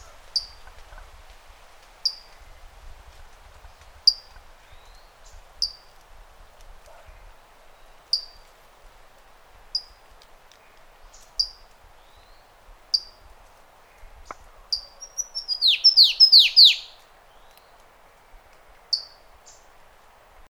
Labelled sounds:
Flavescent Warbler (Myiothlypis flaveola)
- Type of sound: canto/chamado